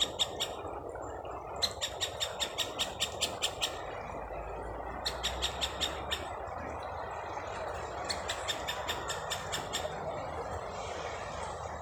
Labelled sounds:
Middle Spotted Woodpecker (Dendrocoptes medius)
- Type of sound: call